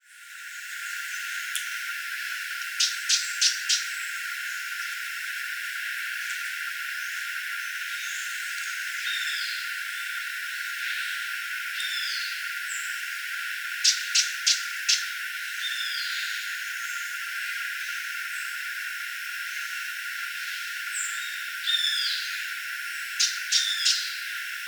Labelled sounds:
Wedge-billed Woodcreeper (Glyphorynchus spirurus)
- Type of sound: call
- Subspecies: spirurus
- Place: Av. Bem-te-vi 02 (near Manaus), Manaus, Amazonas, Brazil
- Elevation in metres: 80
- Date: 2020-02-22 08:00